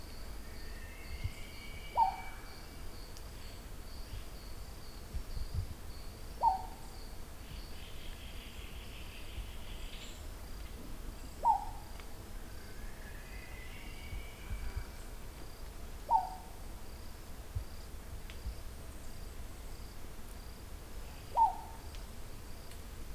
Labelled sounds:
Rufous-headed Ground Roller (Atelornis crossleyi)
- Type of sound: song
- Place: Vorondolo, Vatovavy-Fitovinany, Fianarantsoa Province, Madagascar
- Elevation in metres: 1100
- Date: 2023-12-17 07:00